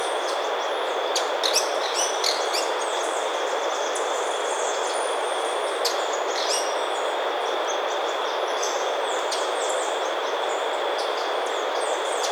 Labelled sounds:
Crested Ant Tanager (Habia cristata)
- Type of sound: call
- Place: Santuario de Flora y Fauna Otún-Quimbaya, Pereira, Risaralda, Colombia
- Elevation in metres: 1700
- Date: 2018-11-13 09:30
- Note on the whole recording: calling while moving with a mixed flock